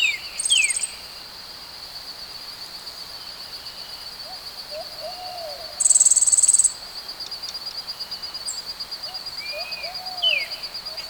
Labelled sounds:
Yellow-faced Grassquit (Tiaris olivaceus)
- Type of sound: song